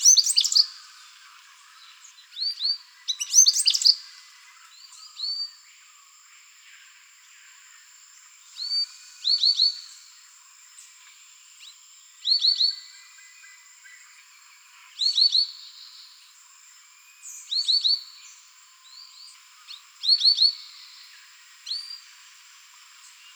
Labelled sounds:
Plumbeous Euphonia (Euphonia plumbea)